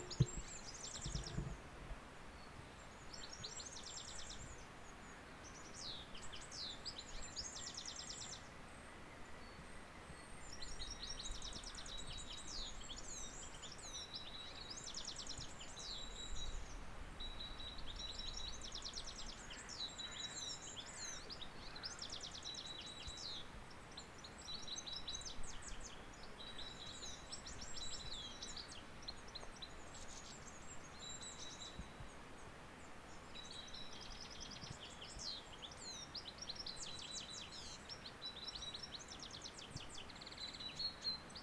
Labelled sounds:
European Goldfinch (Carduelis carduelis)
- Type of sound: song
- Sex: male
- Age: adult
- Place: Kinloch, Isle of Rum, Scotland, United Kingdom
- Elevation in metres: 10
- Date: 2021-04-13 10:54